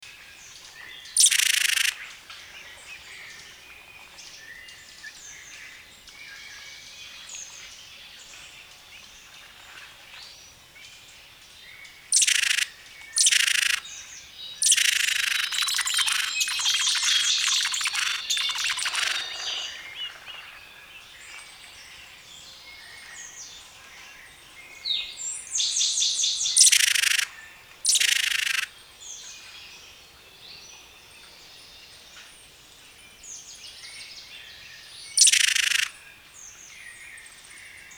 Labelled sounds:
Amethyst-throated Mountaingem (Lampornis amethystinus)
- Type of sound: song
- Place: Volcan Nieve, Jalisco, Mexico
- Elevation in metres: 3000
- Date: 2016-06-10 06:45
- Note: complex song from the same bird as in XC330582. The bird would occasionally fly out from its song perch, but soon return and resume singing